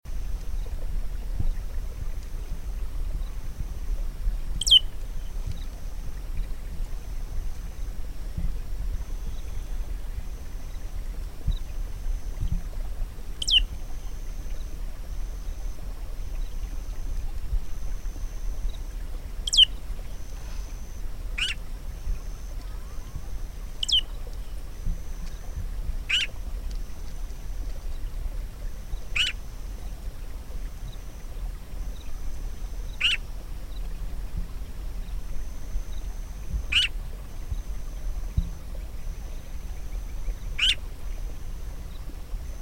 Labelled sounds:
Yellow-rumped Marshbird (Pseudoleistes guirahuro)
- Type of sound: call
- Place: Bom Jardim da Serra, Santa Catarina, Brazil
- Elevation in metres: 1400
- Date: 2009-12-03